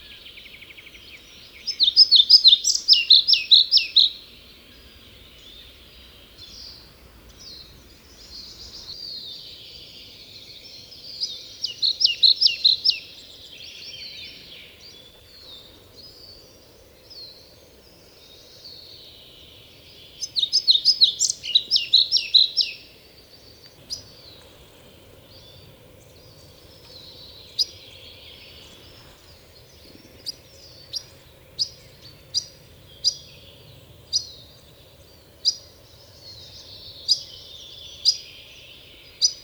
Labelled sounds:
European Pied Flycatcher (Ficedula hypoleuca)
- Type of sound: song